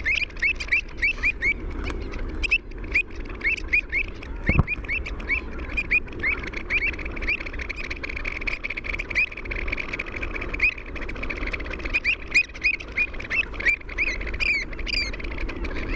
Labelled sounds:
Pied Avocet (Recurvirostra avosetta)
- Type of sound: call